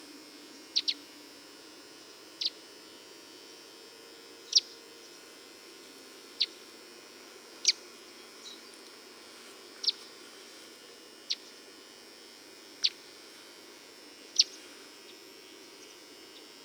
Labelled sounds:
White Wagtail (Motacilla alba)
- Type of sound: call, flight call
- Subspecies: baicalensis
- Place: Slyudyansky District, Irkutsk Oblast, Russian Federation
- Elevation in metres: 460
- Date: 2019-06-27 18:00